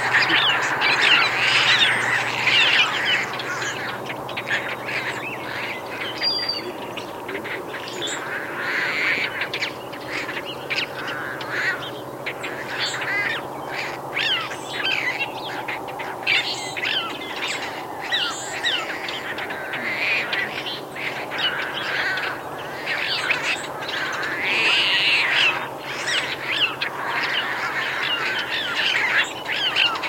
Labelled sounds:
Tricolored Blackbird (Agelaius tricolor)
- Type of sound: call